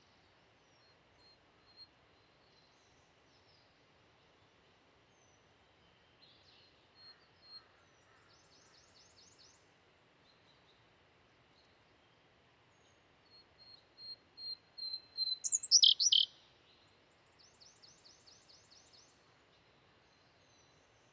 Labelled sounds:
Indian Blue Robin (Larvivora brunnea)
- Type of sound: song